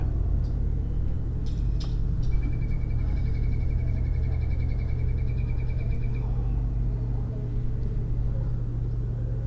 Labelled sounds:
Eurasian Whimbrel (Numenius phaeopus)
- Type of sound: flight call
- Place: Kortrijk, West-Vlaanderen, Vlaanderen, Belgium
- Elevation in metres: 20
- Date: 2019-07-22 22:30